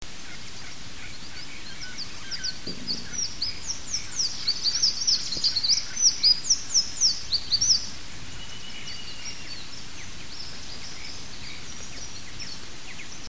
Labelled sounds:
Golden-fronted Whitestart (Myioborus ornatus)
- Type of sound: Lekking Song
- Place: Lepipuerto, Serrania de los Yariguies, Colombia
- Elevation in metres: 2900